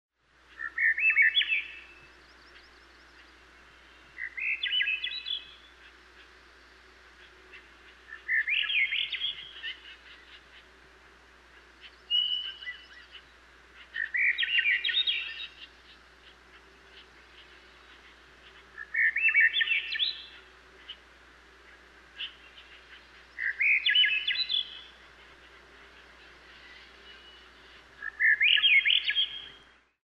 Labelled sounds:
Swainson's Thrush (Catharus ustulatus)
- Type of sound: song
- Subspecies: incanus
- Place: Healy, Denali, Alaska, United States
- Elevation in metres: 420
- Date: 2016-06-07 07:30